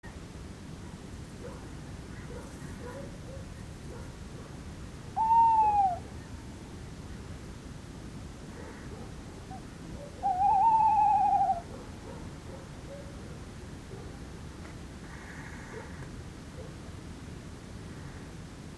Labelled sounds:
Tawny Owl (Strix aluco)
- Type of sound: song
- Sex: male
- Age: adult
- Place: Novinskiy, Kamyzyaksky District, Astrakhanskaya oblast', Russian Federation
- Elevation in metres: -30
- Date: 2021-09-27 22:30